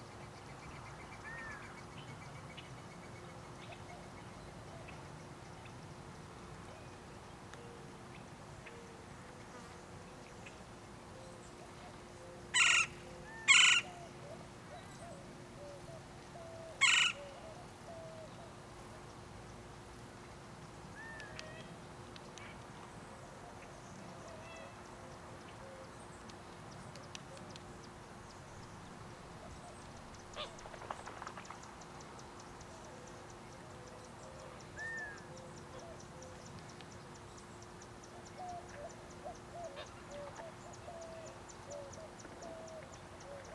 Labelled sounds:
Gila Woodpecker (Melanerpes uropygialis)